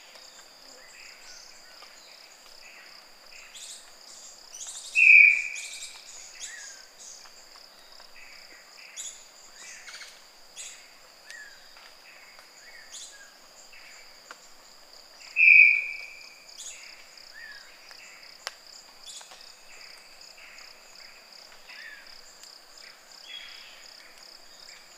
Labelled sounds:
Brown Tinamou (Crypturellus obsoletus)
- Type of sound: song